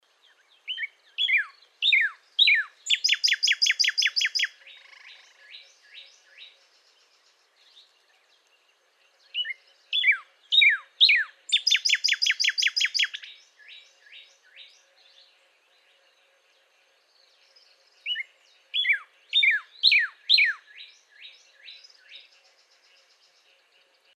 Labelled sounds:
Northern Cardinal (Cardinalis cardinalis)
- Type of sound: song
- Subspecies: affinis
- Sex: female, male
- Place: Arroyo Uvalama, Álamos, Sonora, Mexico
- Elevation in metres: 400
- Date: 2018-07-19 05:15
- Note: not seen; is that the female in the background, as a duet? (e.g., in the first song the background notes are on top of the presumed male's terminal purr); song at dawn